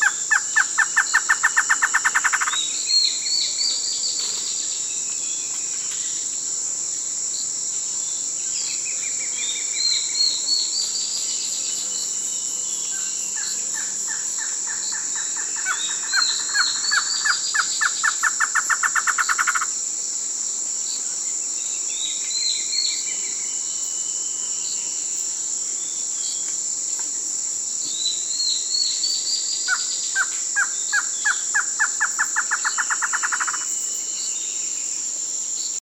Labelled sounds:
Natterer's Slaty Antshrike (Thamnophilus stictocephalus)
- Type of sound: song